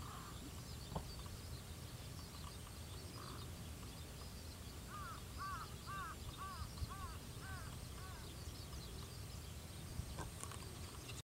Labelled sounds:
Black-faced Spoonbill (Platalea minor)
- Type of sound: call